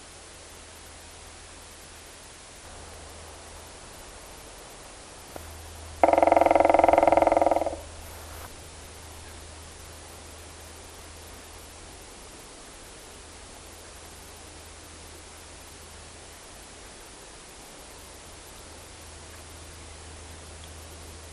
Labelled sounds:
Grey-headed Woodpecker (Picus canus)
- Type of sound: drumming